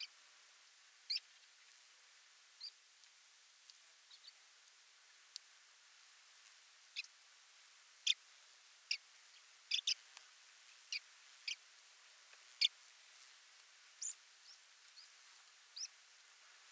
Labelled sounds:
European Rock Pipit (Anthus petrosus)